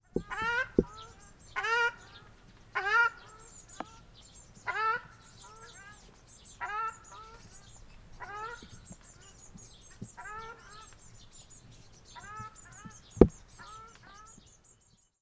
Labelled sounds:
Ruddy Shelduck (Tadorna ferruginea)
- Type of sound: alarm call, call
- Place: Tuul River, near Hustai NP (approximate location), Mongolia
- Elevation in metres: 1100
- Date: 2019-07-08 14:00